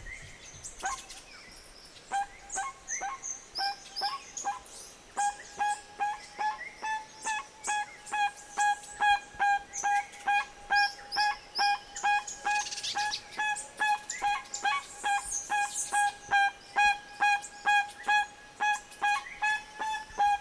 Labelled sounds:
Crested Guan (Penelope purpurascens)
- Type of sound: alarm call